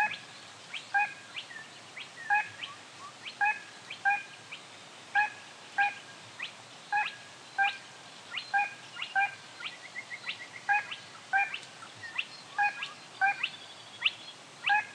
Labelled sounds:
Little Crake (Zapornia parva)
- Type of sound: song